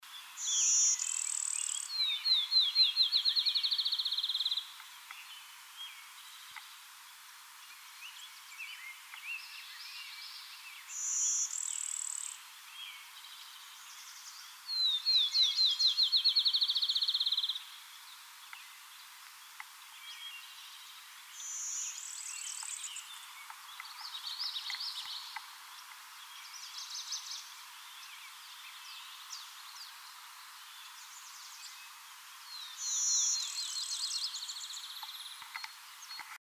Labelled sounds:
Field Sparrow (Spizella pusilla)
- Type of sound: song
- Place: Cranberry Lake Park, Oakland County, Michigan, United States
- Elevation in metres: 300
- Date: 2016-05-12 08:30
- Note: Same recording as XC390284. Editing: High-pass filter, cutoff frequency 1kHz, some amplification. Equipment: Olympus WS-822 digital recorder with Audio-technica ATR 6550 shotgun